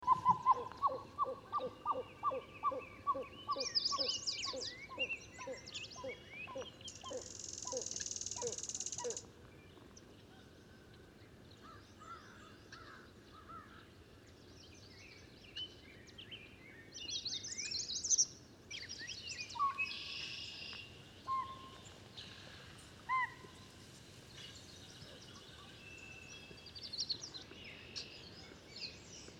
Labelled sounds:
Pied-billed Grebe (Podilymbus podiceps)
- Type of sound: call, duet, song
- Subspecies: podiceps
- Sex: female, male
- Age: adult
- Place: Tuttle Marsh NWA, Iosco County, Michigan, United States
- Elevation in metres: 190
- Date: 2023-05-18 17:49
- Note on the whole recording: song (fragment at start); interval shortened at 0:18, with alarm calls, then a full song duet after 1:28, a pair interaction half call from another pair, and then another alarm call; interval shortened at 2:14 for a long segment with a song, 4:05 pair interaction duet, 4:48 song, 5:34 pair interaction calls, 6:08 song duet, 7:12 song